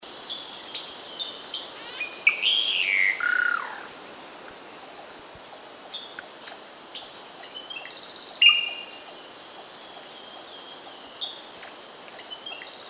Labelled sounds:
Hair-crested Drongo (Dicrurus hottentottus)
- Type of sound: song
- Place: Poring Hot Springs, Sabah, Borneo, Malaysia
- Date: 2008-07-02